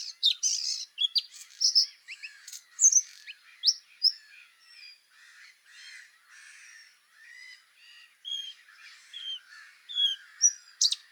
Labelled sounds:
Bluethroat (Luscinia svecica)
- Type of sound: song